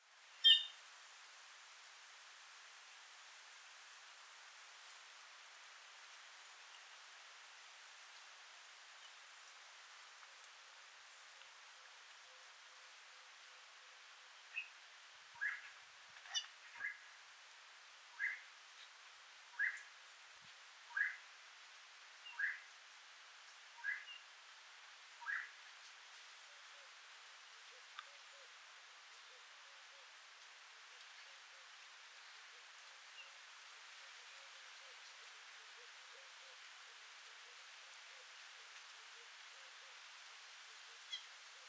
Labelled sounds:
Mosque Swallow (Cecropis senegalensis)
- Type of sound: call
- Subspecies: senegalensis
- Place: Diembéring (écoparc), Oussouye, Casamance, Senegal
- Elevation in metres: 20
- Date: 2017-03-06 14:00
- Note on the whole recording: At least one bird calling while feeding over the forest; at start of recording and after 0:40. A honeyguide sp. calling in background?